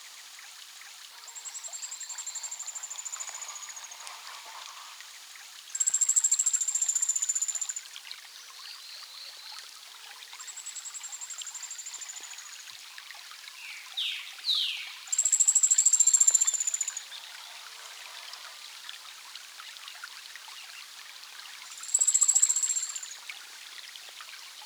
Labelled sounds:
Olivaceous Piculet (Picumnus olivaceus)
- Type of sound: song
- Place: Quebrada Madrigal, Cambao, Cundinamarca, Colombia
- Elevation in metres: 220
- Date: 2022-08-06 08:20
- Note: DCB 853-13